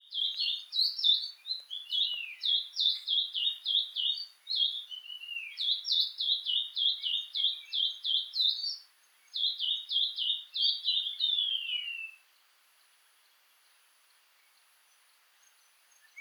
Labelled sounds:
Buff-breasted Babbler (Pellorneum tickelli)
- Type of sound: song
- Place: Nakai (Nam Theun 2 surge shaft road), Khammouane, Laos
- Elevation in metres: 550
- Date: 2021-07-13 08:00
- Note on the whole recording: Complex song type, possibly a pair